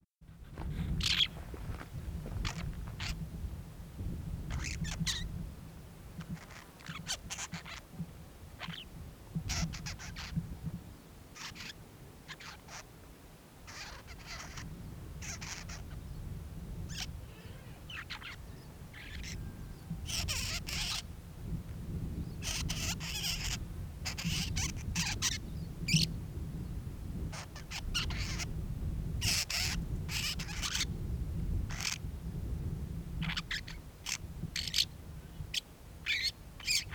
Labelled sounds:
Great Grey Shrike (Lanius excubitor)
- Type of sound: call
- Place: Maxorata (near La Oliva), Las Palmas, Canarias, Spain
- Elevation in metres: 220
- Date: 2016-04-19 18:00
- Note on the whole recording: ZOOM H2n